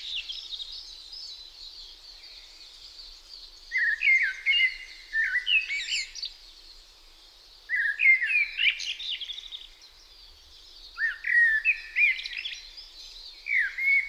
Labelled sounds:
Common Blackbird (Turdus merula)
- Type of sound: song